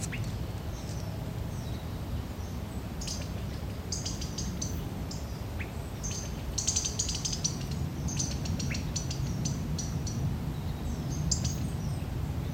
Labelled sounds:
California Quail (Callipepla californica)
- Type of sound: alarm call
- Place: DeLaveaga Park (near Santa Cruz), Santa Cruz County, California, United States
- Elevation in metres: 40
- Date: 2020-07-09 20:17
- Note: This recording had handling sound removed and its volume boosted, but was otherwise not modified. The quail were in a small opening in the forest just off of the main path leading to the archery range nearby. I don't recall specifically what sort of vegetation covered the forest floor, but Pacific madrone, coast live oak, willows, and one bigleaf maple all grow nearby. The lighting conditions were good, albeit rapidly approaching sunset, and the weather was warm